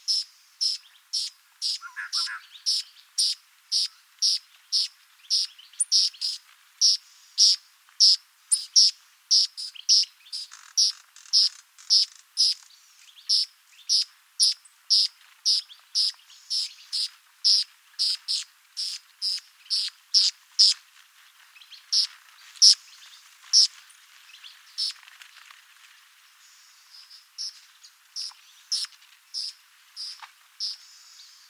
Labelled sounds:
Tumbes Hummingbird (Thaumasius baeri)
- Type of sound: call